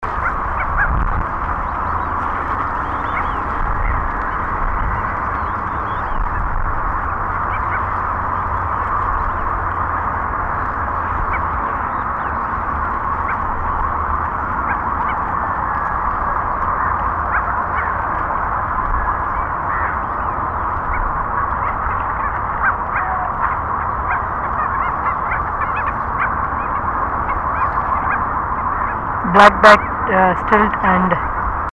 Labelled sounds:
White-backed Stilt (Himantopus melanurus)
- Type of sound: call
- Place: Miramar, San Justo Department, Cordoba, Argentina
- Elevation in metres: 80
- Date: 2004-12-19 10:30